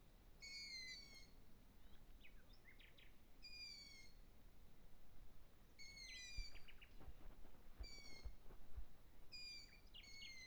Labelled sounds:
Long-eared Owl (Asio otus)